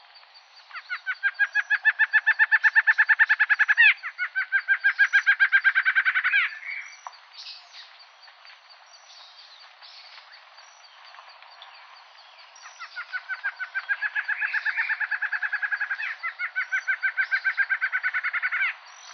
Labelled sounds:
Barred Antshrike (Thamnophilus doliatus)
- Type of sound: song
- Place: Benito Juárez, Quintana Roo, Mexico
- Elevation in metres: 20
- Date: 2016-08-15 07:30